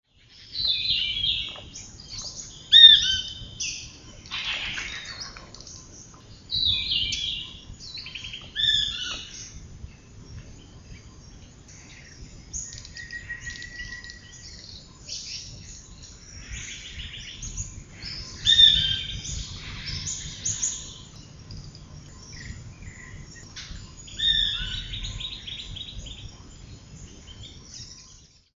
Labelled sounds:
Crimson-winged Woodpecker (Picus puniceus)
- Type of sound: call
- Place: Upper Maruwai catchment, Central Kalimantan, Indonesia
- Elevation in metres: 300
- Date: 2006-03-08 7:20
- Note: Edge logged mixed dipterocarp forest, 15-20m canopy with 30m emergents